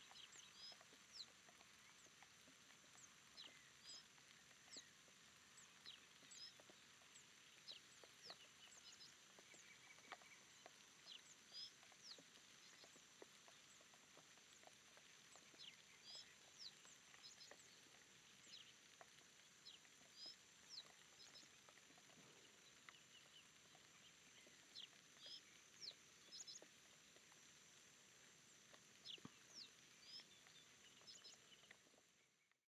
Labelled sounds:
Common Reed Bunting (Emberiza schoeniclus)
- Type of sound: song